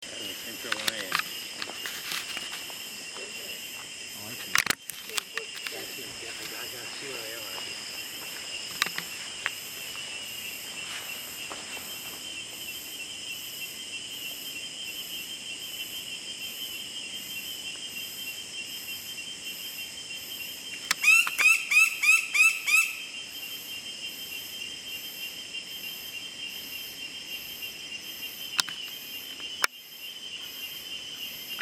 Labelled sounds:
Helmeted Woodpecker (Celeus galeatus)
- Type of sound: song
- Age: adult
- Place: Foz do Iguaçu, Foz do Iguaçu, Paraná, Brazil
- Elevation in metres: 180
- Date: 2011-12-11 10:10